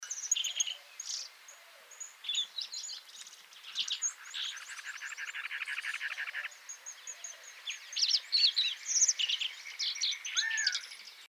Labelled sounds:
Lincoln's Sparrow (Melospiza lincolnii)
- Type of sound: subsong
- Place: Portal, Arizona, United States
- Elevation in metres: 1400
- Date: 2015-04-23 07:59
- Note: not seen, ID based on phrases of apparent subsong; wintering or migrating bird, which do not sing often here